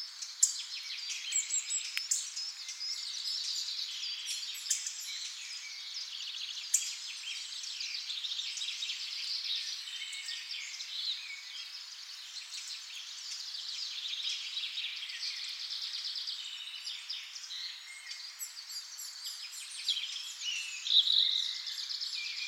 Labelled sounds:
Hawfinch (Coccothraustes coccothraustes)